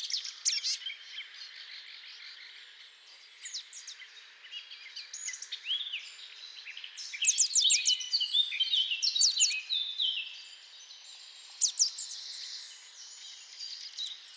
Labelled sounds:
Marsh Warbler (Acrocephalus palustris)